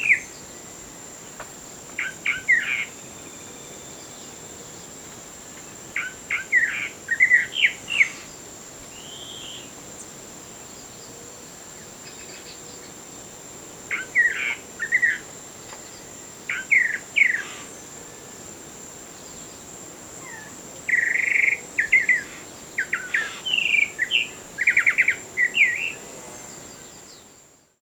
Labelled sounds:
Tropical Mockingbird (Mimus gilvus)
- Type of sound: song